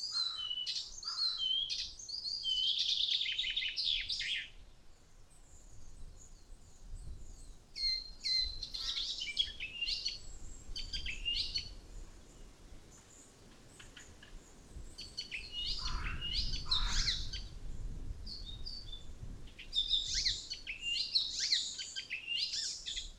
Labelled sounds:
Icterine Warbler (Hippolais icterina)
- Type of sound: song